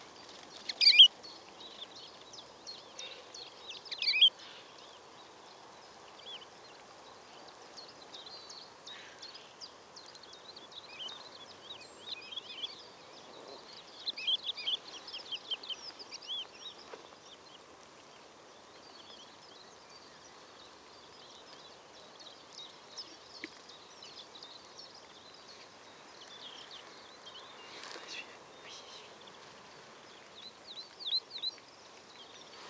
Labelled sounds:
Woodlark (Lullula arborea)
- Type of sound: alarm call, flight call
- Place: Moisson, Yvelines, Île-de-France, France
- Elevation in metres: 30
- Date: 2020-03-14 07:30